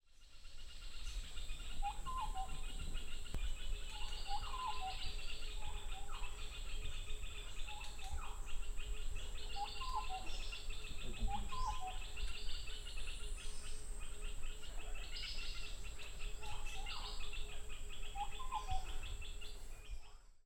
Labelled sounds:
Large Scimitar Babbler (Erythrogenys hypoleucos)
- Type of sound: song
- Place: Song Phi Nong, Kaeng Krachan District, Phetchaburi, Thailand
- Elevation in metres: 130
- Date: 2023-11-02 13:30
- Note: undergrowth